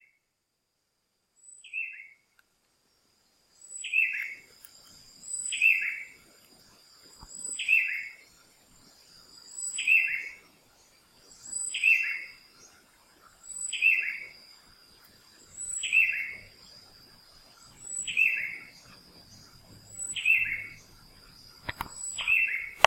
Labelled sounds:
Grey-breasted Wood Wren (Henicorhina leucophrys)
- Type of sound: call
- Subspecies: leucophrys
- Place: El Afluente, Rioja, San Martín, Peru
- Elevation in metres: 1400
- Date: 2019-07-02 17:30